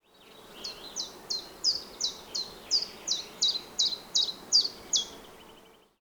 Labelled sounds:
Common Chiffchaff (Phylloscopus collybita)
- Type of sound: song
- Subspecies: collybita
- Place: Andon, Alpes-Maritimes, Provence-Alpes-Côte d'Azur, France
- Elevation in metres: 1100
- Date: 2016-05-28 09:50